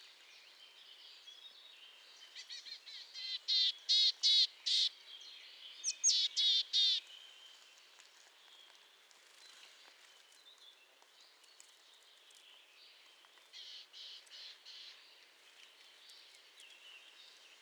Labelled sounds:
Willow Tit (Poecile montanus)
- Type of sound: alarm call, call, various calls
- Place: Longchaumois, Jura, Bourgogne Franche-Comté, France
- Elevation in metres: 1400
- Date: 2018-06-27 06:30